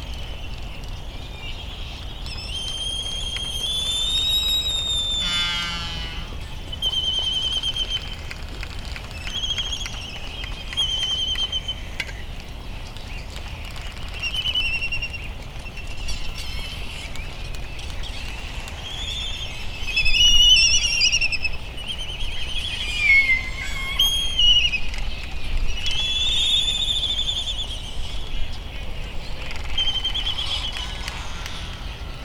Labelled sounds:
Laysan Albatross (Phoebastria immutabilis)